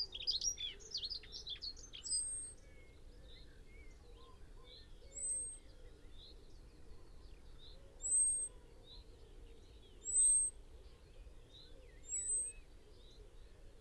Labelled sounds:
Common Blackbird (Turdus merula)